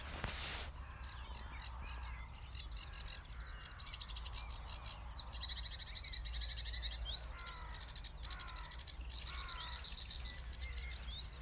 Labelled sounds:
Sedge Warbler (Acrocephalus schoenobaenus)
- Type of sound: song
- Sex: male
- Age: adult
- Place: Shropshire Union Canal (near Audlem), Cheshire East, England, United Kingdom
- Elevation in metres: 50
- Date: 2020-05-04 06:30
- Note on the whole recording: Single male in same spot for over 4 weeks